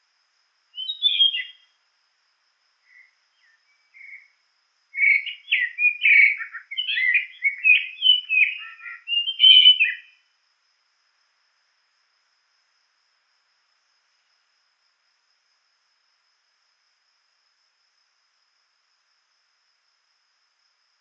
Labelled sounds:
White-crowned Robin-Chat (Cossypha albicapillus)
- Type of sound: song